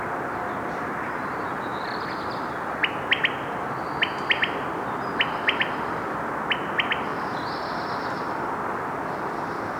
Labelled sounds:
Common Quail (Coturnix coturnix)
- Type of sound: flight call, nocturnal flight call
- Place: Savigny-sur-Orge, Essonne, Île-de-France, France
- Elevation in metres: 50
- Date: 2019-06-02 04:11
- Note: Singing in flight during night migration